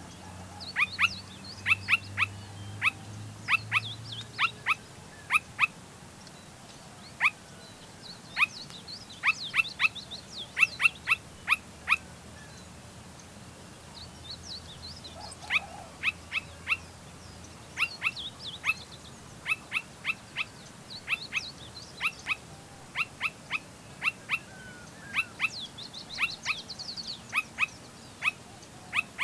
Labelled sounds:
Blackish Tapaculo (Scytalopus latrans)
- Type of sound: call